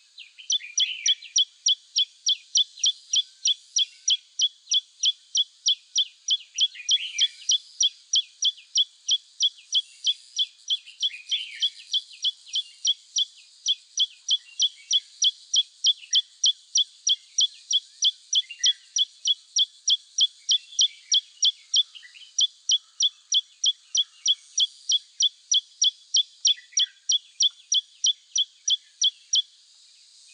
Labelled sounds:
Common Tailorbird (Orthotomus sutorius)
- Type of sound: song